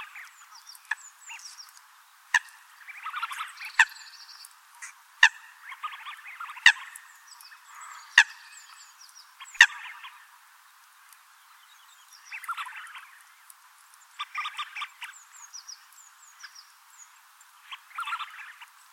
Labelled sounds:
Tufted Duck (Aythya fuligula)